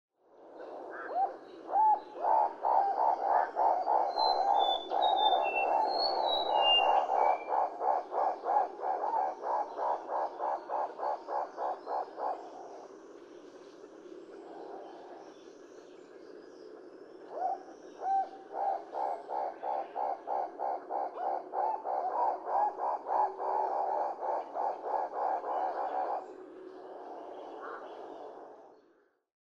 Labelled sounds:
Guinea Turaco (Tauraco persa)
- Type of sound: song
- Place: Abuko Nature Reserve, Gambia
- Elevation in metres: 10
- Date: 2018-06-19 10:45